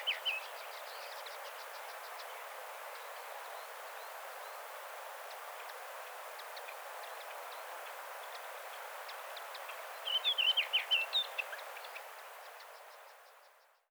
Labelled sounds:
Common Rock Thrush (Monticola saxatilis)
- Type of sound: song